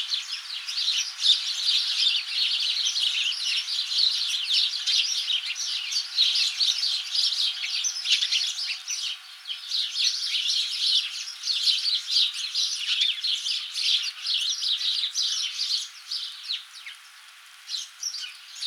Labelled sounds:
House Sparrow (Passer domesticus)